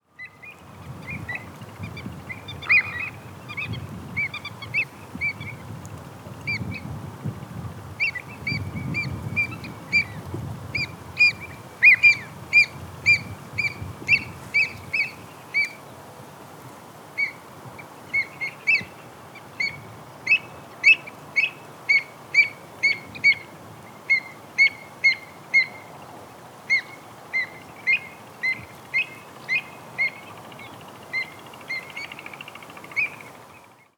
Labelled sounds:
Pied Avocet (Recurvirostra avosetta)
- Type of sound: flight call
- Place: Salinas da Ribeira do Almargem, Tavira, Faro, Portugal
- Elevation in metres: 0
- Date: 2021-08-05 10:02